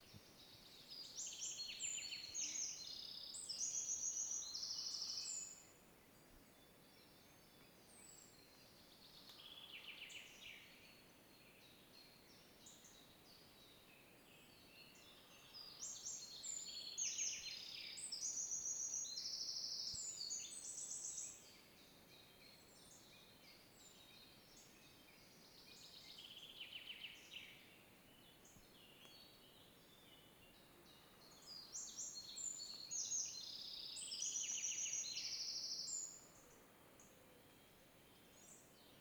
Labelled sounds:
Eurasian Wren (Troglodytes troglodytes)
- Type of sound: song
- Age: adult
- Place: Baguslavka, Brest District, Brest Region, Belarus
- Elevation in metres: 170
- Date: 2020-07-05 07:05